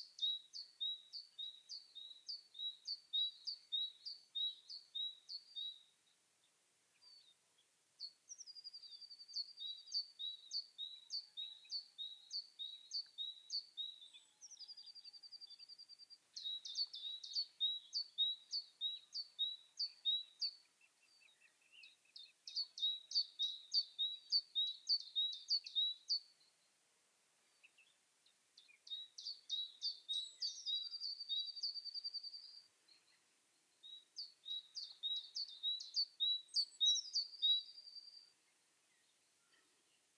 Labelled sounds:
Great Tit (Parus major)
- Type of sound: song